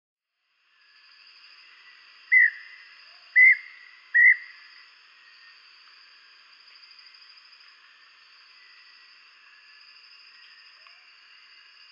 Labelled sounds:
White-fronted Manakin (Lepidothrix serena)
- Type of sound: call
- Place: Brownsberg, Brokopondo, Suriname
- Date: 2014-03-17 10:00